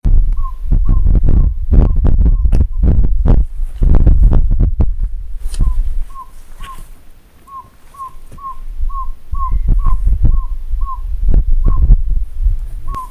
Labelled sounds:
Unspotted Saw-whet Owl (Aegolius ridgwayi)
- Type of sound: song
- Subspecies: ridgwayi
- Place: Volcan Irazu National Park, Costa Rica
- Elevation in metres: 3300
- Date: 2022-04-08 20:00